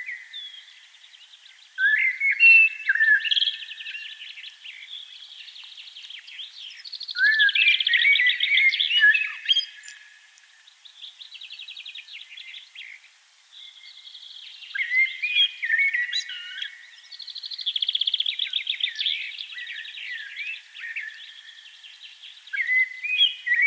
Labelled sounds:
Common Blackbird (Turdus merula)
- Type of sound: song